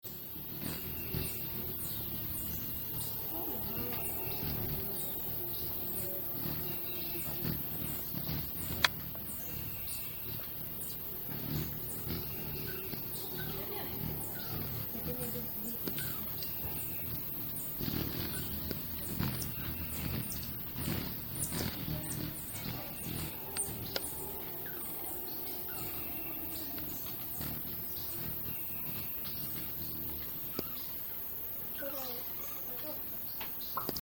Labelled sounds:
White-necked Jacobin (Florisuga mellivora)
- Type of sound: song
- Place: Pipeline road - begin, Panama
- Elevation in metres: 70
- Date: 2013-03-26 11:30
- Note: several birds singing close to the feeders of Discovery Center